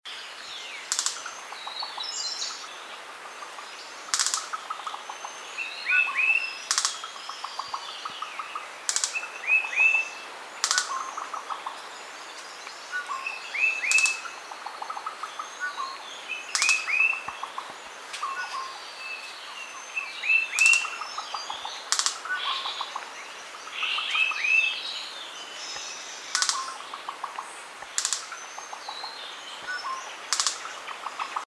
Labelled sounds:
Rufous Vanga (Schetba rufa)
- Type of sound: call
- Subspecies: rufa
- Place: Masoala National Park, Madagascar
- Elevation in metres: 20
- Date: 2012-10-30